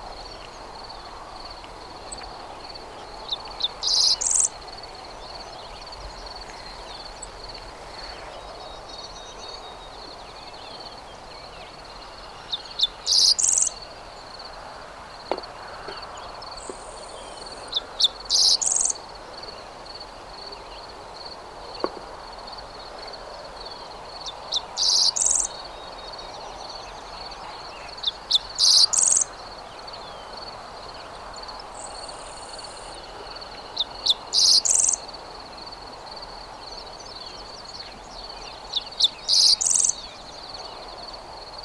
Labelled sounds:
Dickcissel (Spiza americana)
- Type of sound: song